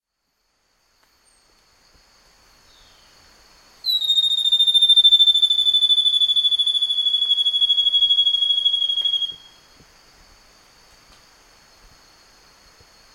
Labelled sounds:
Wing-banded Wren (Microcerculus bambla)
- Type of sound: song
- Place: Napo: V.Sumaco: 1 km S "Wild Sumaco Lodge", Ecuador
- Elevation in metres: 1500
- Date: 2016-07-11 10:30
- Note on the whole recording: Taped in and singing back whilst walking around on forest floor close to trail. Monster bird!